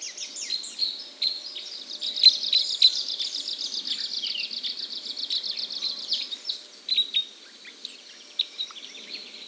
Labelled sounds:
Red Crossbill (Loxia curvirostra)
- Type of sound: flight call
- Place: Road to Teplie Ozera, Irkutsk Oblast, Russian Federation
- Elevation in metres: 480
- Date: 2019-06-21 05:00